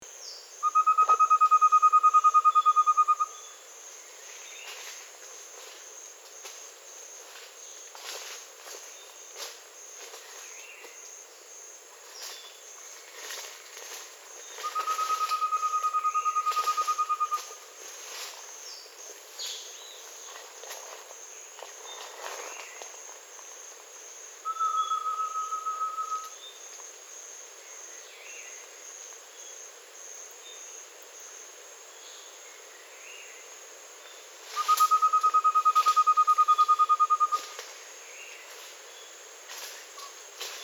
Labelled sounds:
Amazonian Pygmy Owl (Glaucidium hardyi)
- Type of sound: song
- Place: Cristalino Jungle Lodge, MT, Brazil
- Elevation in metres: 250
- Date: 2009-08-27 17:10